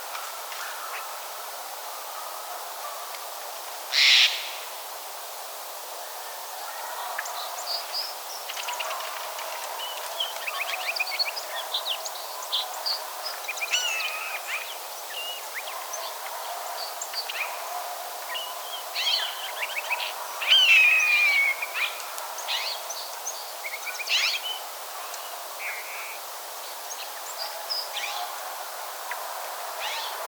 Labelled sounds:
Steller's Jay (Cyanocitta stelleri)